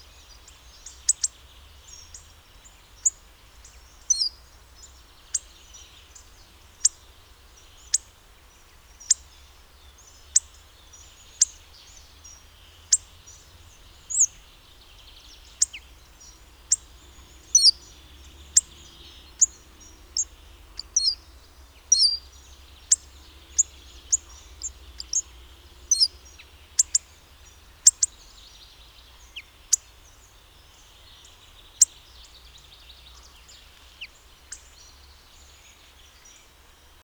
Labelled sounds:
Hawfinch (Coccothraustes coccothraustes)
- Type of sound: song